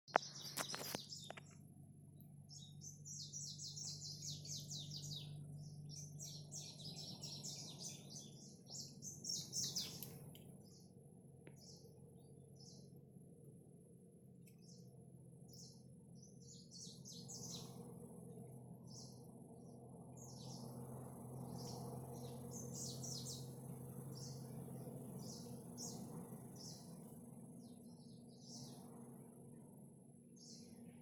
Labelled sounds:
Greenish Warbler (Phylloscopus trochiloides)
- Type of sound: call
- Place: Madhaiganj, Bardhaman, West Bengal, India
- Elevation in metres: 90
- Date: 2017-10-02 11:17